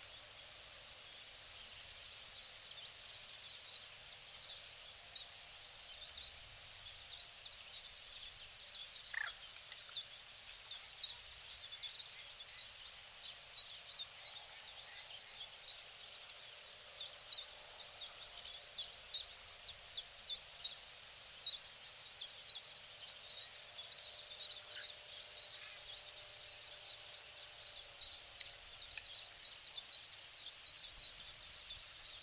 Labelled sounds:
Common Chiffchaff (Phylloscopus collybita)